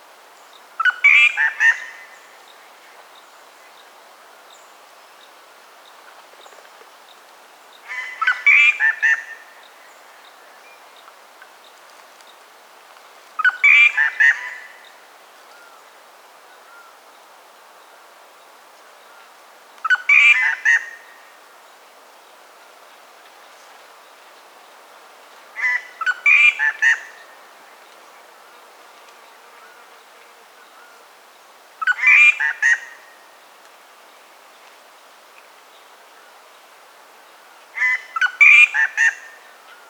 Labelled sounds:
Grey Treepie (Dendrocitta formosae)
- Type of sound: call